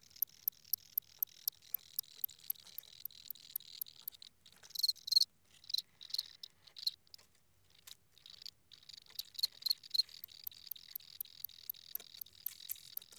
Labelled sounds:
Field Cricket (Gryllus campestris)
- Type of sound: courtship song